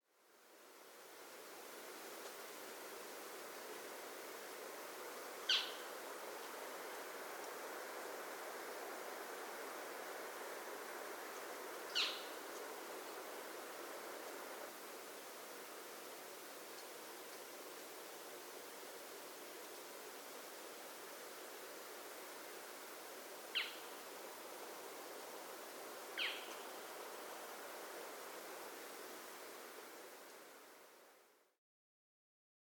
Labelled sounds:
Boreal Owl (Aegolius funereus)
- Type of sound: call, nocturnal flight call
- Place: Hällögern; Västerbotten, Sweden
- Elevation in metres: 0
- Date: 2021-09-26 14:00